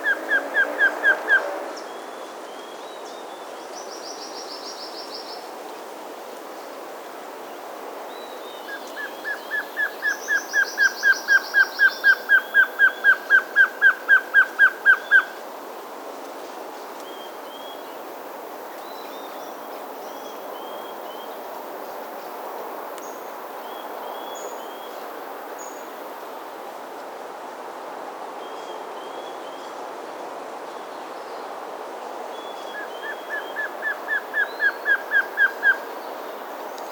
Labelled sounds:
Gartered Trogon (Trogon caligatus)
- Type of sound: song
- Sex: male
- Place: Metropolitan Park, Panama city, Panama
- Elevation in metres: 100
- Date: 2019-01-25 09:30